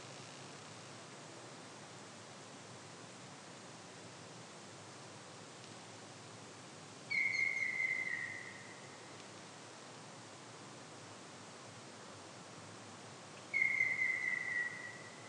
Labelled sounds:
Grey-headed Woodpecker (Picus canus)
- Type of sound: song